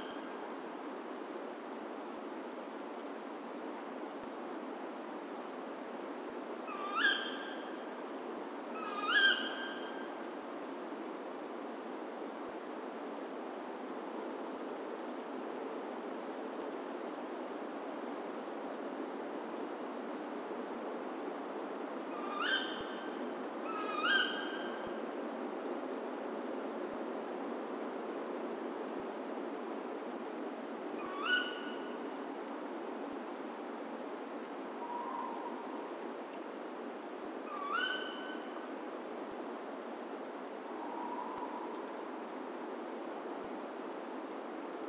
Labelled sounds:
Tawny Owl (Strix aluco)
- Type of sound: call